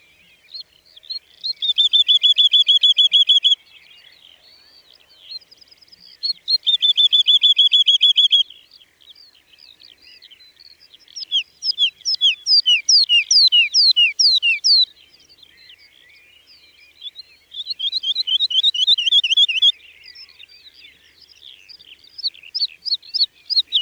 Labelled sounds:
Woodlark (Lullula arborea)
- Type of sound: song